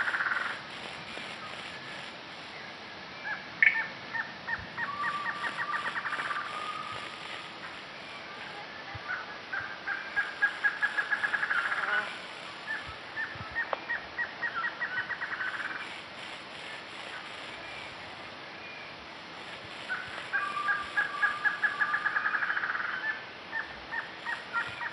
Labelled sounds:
Natterer's Slaty Antshrike (Thamnophilus stictocephalus)